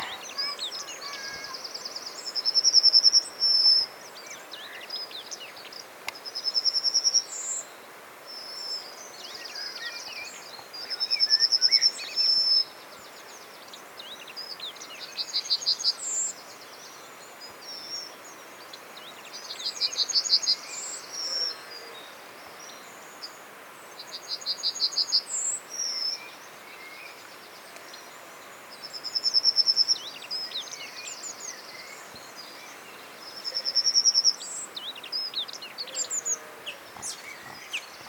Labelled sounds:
Yellowhammer (Emberiza citrinella)
- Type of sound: call, song
- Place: Power Head, County Cork, Ireland
- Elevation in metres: 20
- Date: 2018-04-07 12:00
- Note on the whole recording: Male giving two different song variants and also giving a few calls while perched and on take-off